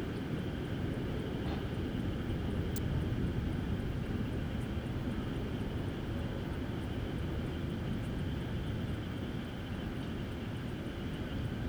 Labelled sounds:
Speckled Bush-cricket (Leptophyes punctatissima)
- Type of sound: calling song